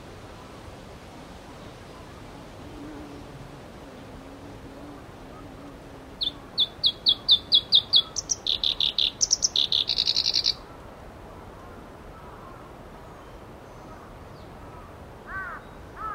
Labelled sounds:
Black-browed Reed Warbler (Acrocephalus bistrigiceps)
- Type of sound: song